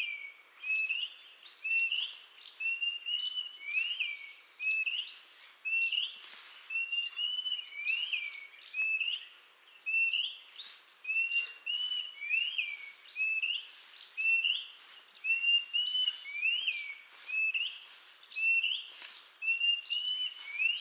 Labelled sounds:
Greater Pewee (Contopus pertinax)
- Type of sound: dawn song